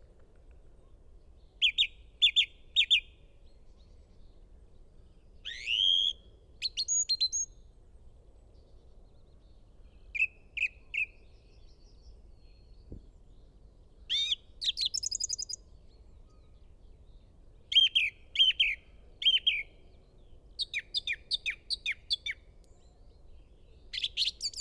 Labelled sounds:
Song Thrush (Turdus philomelos)
- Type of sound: song